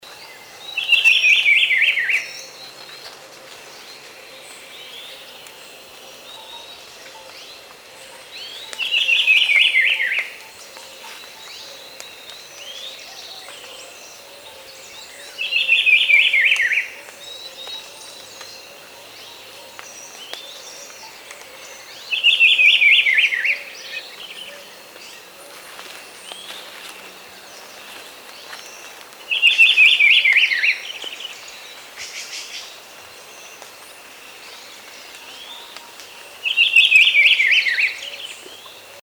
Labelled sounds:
Rufous-browed Peppershrike (Cyclarhis gujanensis)
- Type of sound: song
- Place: Ubajara, CE. IBAMA reserve, Brazil
- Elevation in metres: 900
- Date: 1998-03-11 06:21